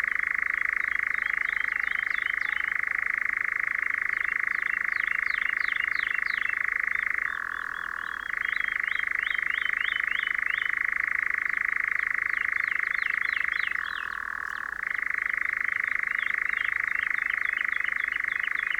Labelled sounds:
European Nightjar (Caprimulgus europaeus)
- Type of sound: song